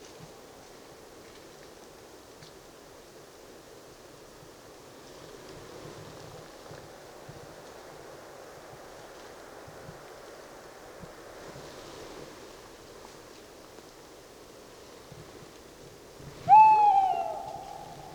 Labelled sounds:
Tawny Owl (Strix aluco)
- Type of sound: song